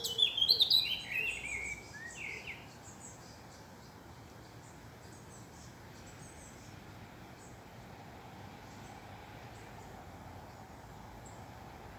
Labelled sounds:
Eurasian Blackcap (Sylvia atricapilla)
- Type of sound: dawn song